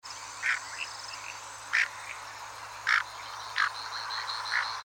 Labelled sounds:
Knob-billed Duck (Sarkidiornis melanotos)
- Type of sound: flight call
- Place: Kamfinsa Area, Copperbelt Province, Zambia
- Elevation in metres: 1200
- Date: 2023-02-09